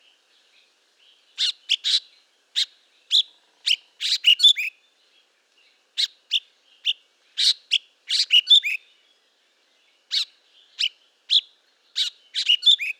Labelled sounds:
Chestnut Bulbul (Hemixos castanonotus)
- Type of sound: song
- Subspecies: canipennis
- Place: Pak Sha O, Sai Kung District, New Territories, Hong Kong, China
- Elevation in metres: 70
- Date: 2020-03-14 09:30